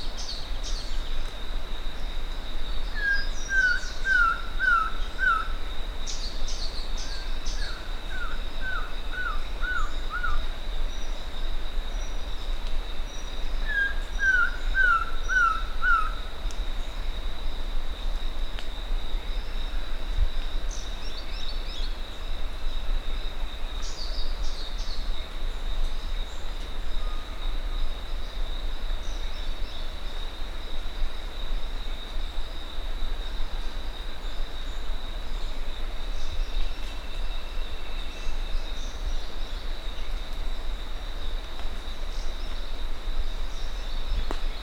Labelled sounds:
Black-throated Trogon (Trogon rufus)
- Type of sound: song